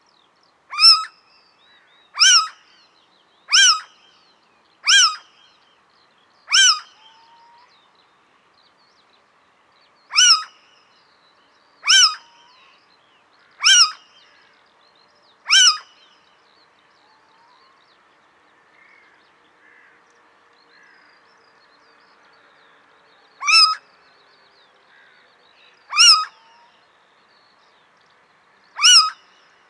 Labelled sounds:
Little Owl (Athene noctua)